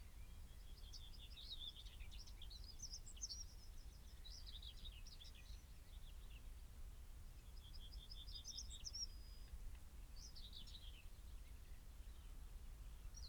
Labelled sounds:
Common Whitethroat (Curruca communis)
- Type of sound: song